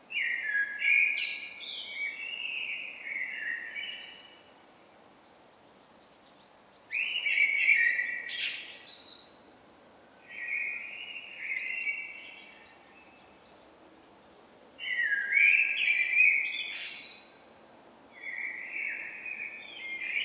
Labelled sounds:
Common Blackbird (Turdus merula)